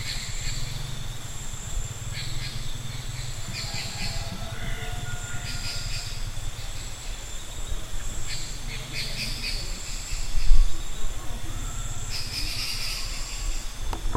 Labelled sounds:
Pale-breasted Thrush (Turdus leucomelas)
- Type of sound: alarm call, call
- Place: Quebrada Valencia, Guachaca river, Santa Marta, Magdalena, Colombia
- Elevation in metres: 120
- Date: 2017-01-04 08:00